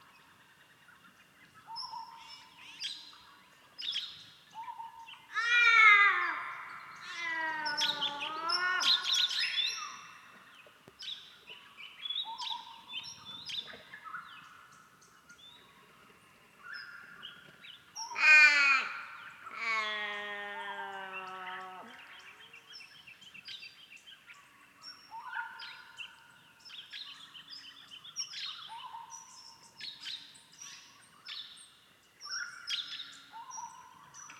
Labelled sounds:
Australian Raven (Corvus coronoides)
- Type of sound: call